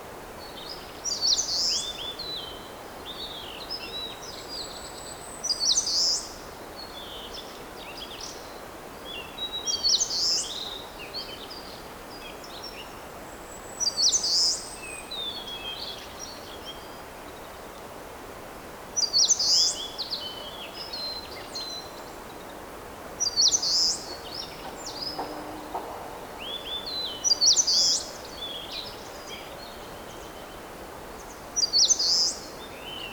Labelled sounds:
Eastern Crowned Warbler (Phylloscopus coronatus)
- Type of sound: call